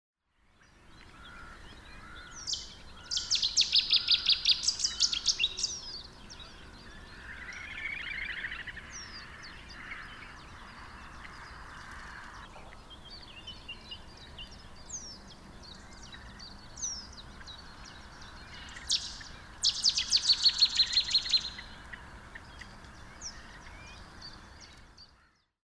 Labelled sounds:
Cetti's Warbler (Cettia cetti)
- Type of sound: song
- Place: Zonhoven, Limburg, Vlaanderen, Belgium
- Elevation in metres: 40
- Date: 2021-03-30 09:30